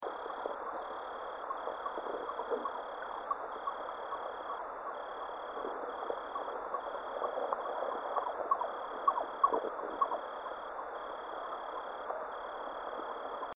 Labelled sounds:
Golden Nightjar (Caprimulgus eximius)
- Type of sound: song
- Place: Aousserd Road, Oued Jenna, Morocco
- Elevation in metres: 280
- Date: 2016-04-21 00:30
- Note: First observation by our group of at least two singing individuals, of which one is on the recording. Bad quality due to large distance. The next night we saw at leats one foraging on the road